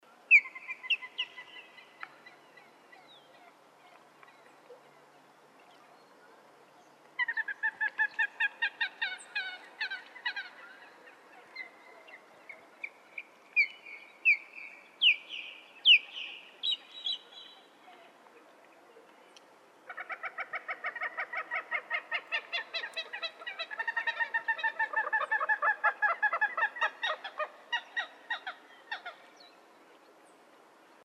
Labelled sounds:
Common Gallinule (Gallinula galeata)
- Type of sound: song
- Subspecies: cachinnans
- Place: San José del Cabo, Los Cabos, Baja California Sur, Mexico
- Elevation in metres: 20
- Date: 2019-02-22 10:06
- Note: laughs from several birds